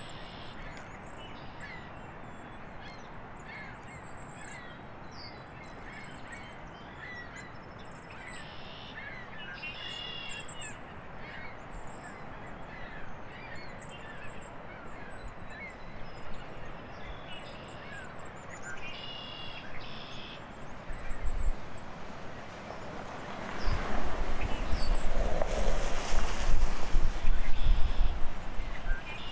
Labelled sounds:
Golden-crowned Kinglet (Regulus satrapa)